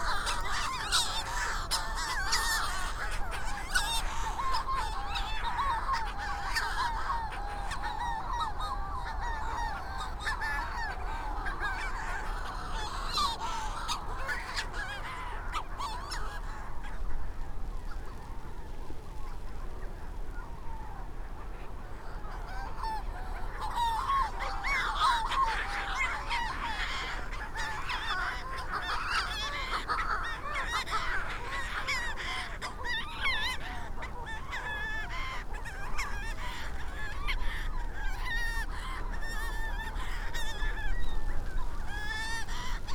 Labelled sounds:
Manx Shearwater (Puffinus puffinus)